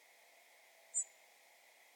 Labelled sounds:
European Robin (Erithacus rubecula)
- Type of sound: nocturnal flight call
- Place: Coulaines, Sarthe, Pays de la Loire, France
- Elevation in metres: 50
- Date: 2020-09-09 01:30